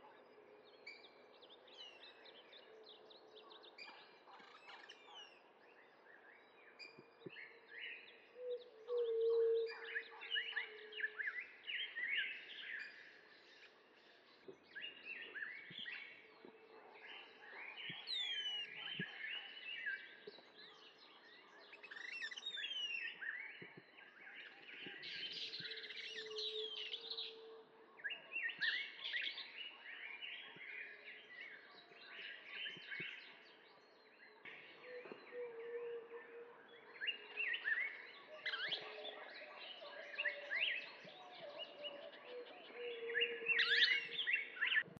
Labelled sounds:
White-tipped Dove (Leptotila verreauxi)
- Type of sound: song